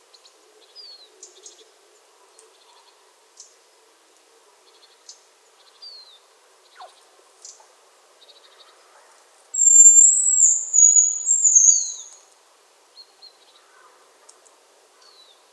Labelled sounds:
Hazel Grouse (Tetrastes bonasia)
- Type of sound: song